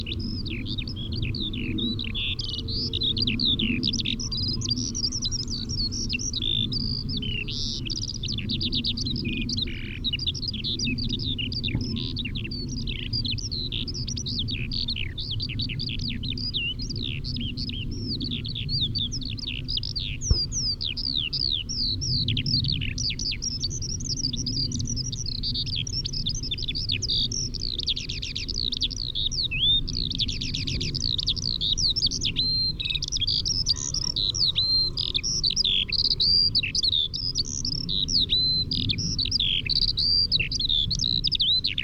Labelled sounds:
Eurasian Skylark (Alauda arvensis)
- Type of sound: song
- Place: Ryedale District (near West Lutton), North Yorkshire, England, United Kingdom
- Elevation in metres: 90
- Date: 2009-04-14
- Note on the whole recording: Skylark song ... not filtered ... parabolic ... background noise ... recorded early morning